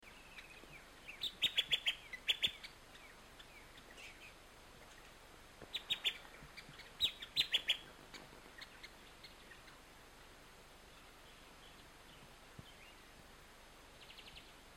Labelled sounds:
Yellow-faced Honeyeater (Caligavis chrysops)
- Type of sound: call
- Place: Bunyip State Park, Victoria, Australia
- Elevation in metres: 140
- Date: 2016-11-27 09:30
- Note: Several birds calling possibly while chasing eachother